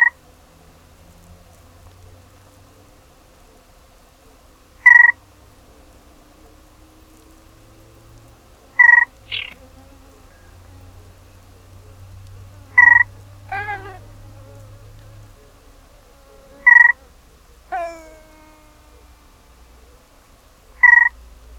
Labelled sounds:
Swinhoe's Rail (Coturnicops exquisitus)
- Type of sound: song